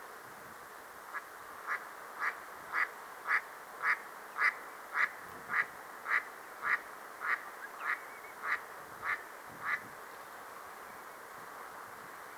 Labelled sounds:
Mallard (Anas platyrhynchos)
- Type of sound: flight call, nocturnal flight call
- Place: Observatoire pincipal du Banc des Oiseaux (near Merville-Franceville-Plage), Calvados, Normandie, France
- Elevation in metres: 10
- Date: 2023-04-07 02:44